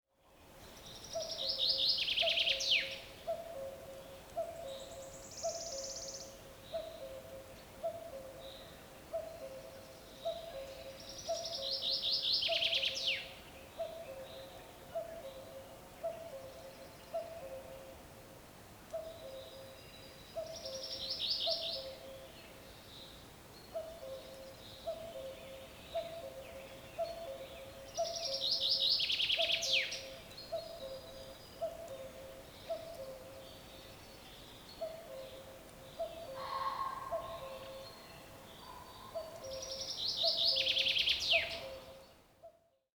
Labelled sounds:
Common Chaffinch (Fringilla coelebs)
- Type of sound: song
- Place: Kvasovo, Berehivs'kyi district, Zakarpattia Oblast, Ukraine
- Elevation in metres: 130
- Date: 2023-04-29 10:35
- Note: ls5 + internal mics